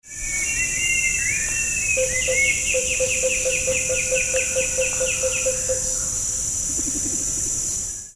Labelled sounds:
Red-crowned Barbet (Psilopogon rafflesii)
- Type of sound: song
- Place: Sungai Mahkam, Berau District, East Kalimantan, Indonesia
- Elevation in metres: 100
- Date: 2007-05-25 8:15